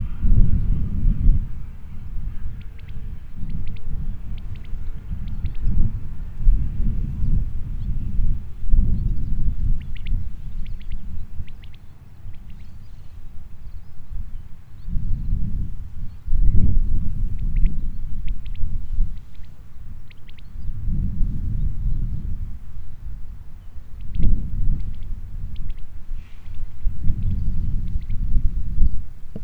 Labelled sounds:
Common Quail (Coturnix coturnix)
- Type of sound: song
- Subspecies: conturbans
- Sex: male
- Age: adult
- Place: Aeroporto João Paulo II, Ponta Delgada, Azores, Portugal
- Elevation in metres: 70
- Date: 2023-04-26 10:08